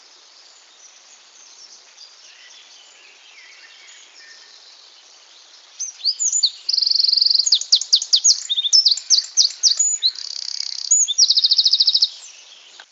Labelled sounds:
Eurasian Wren (Troglodytes troglodytes)
- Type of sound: song